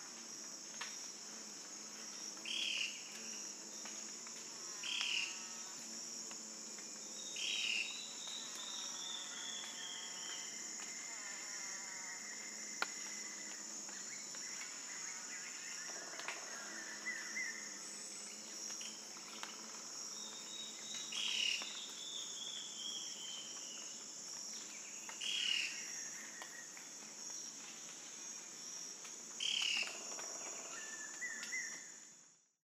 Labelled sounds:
Snethlage's Tody-Tyrant (Hemitriccus minor)
- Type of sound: song